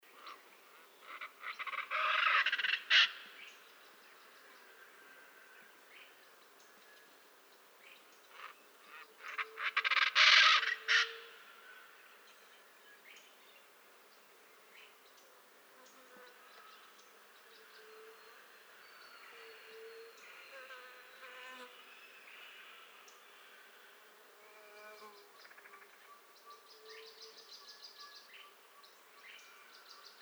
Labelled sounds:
Rufous-bellied Chachalaca (Ortalis wagleri)
- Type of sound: call
- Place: Arroyo La Aduana, Álamos, Sonora, Mexico
- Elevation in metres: 550
- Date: 2016-03-20 09:06
- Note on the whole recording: calls of two birds; includes soft whistles